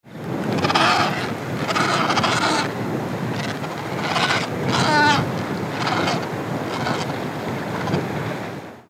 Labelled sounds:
Adelie Penguin (Pygoscelis adeliae)
- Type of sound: song
- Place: Petermann, Antarctic Peninsula, Antarctica
- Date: 2000-12-08